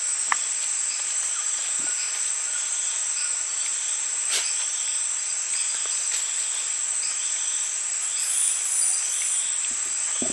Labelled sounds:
Pectoral Sparrow (Arremon taciturnus)
- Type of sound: song